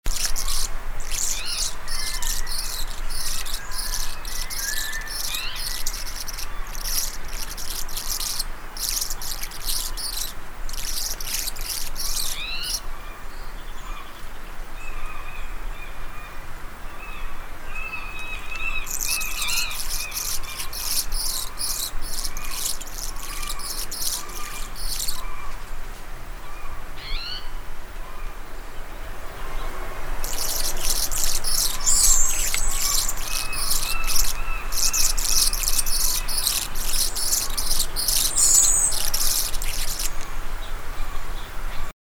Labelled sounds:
Anna's Hummingbird (Calypte anna)
- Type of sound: song
- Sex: male
- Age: juvenile
- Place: Swan Lake, Victoria, Vancouver Island, BC, Canada
- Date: 2012-09-09 07:57
- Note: HY male Recorded on a Marantz PMD661 recorder using a Sennheiser ME66 microphone